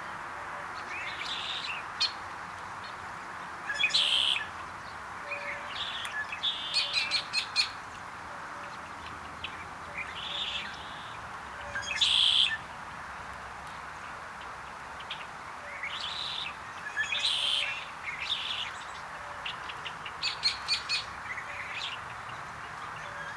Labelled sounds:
Red-winged Blackbird (Agelaius phoeniceus)
- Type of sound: call